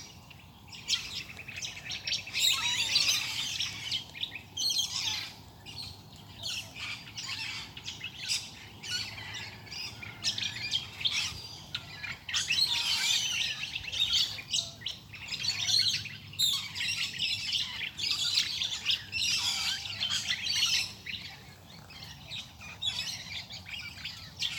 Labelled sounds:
Red-collared Lorikeet (Trichoglossus rubritorquis)
- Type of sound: call